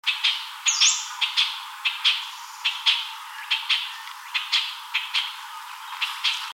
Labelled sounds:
Puff-throated Bulbul (Alophoixus pallidus)
- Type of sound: call
- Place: Tambon Nam Nao, Amphoe Nam Nao, Chang Wat Phetchabun, Thailand
- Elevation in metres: 850
- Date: 2017-01-11 08:30